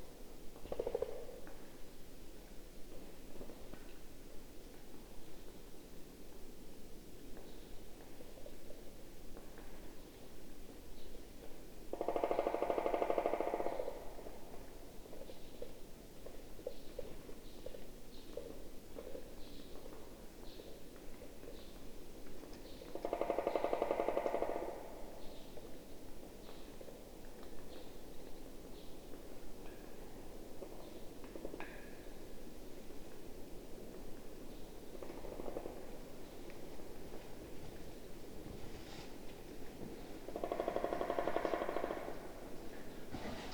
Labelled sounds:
Great Spotted Woodpecker (Dendrocopos major)